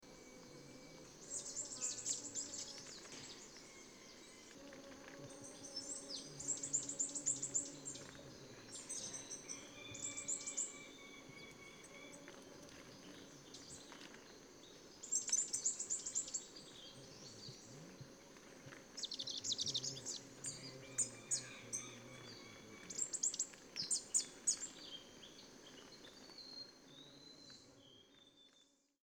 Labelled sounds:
Red-collared Myzomela (Myzomela rosenbergii)
- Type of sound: song
- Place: Arfak Mountains, Vogelkop, Papua, Indonesia
- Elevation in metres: 1400
- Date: 2014-12-24 11:35